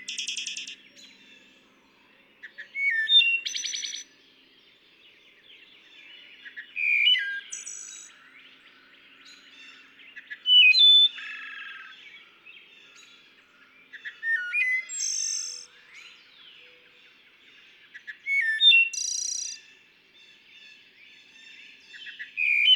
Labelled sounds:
Wood Thrush (Hylocichla mustelina)
- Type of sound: dawn song